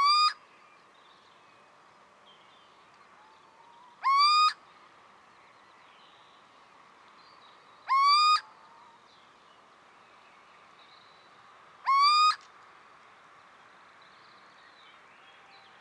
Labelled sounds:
Little Owl (Athene noctua)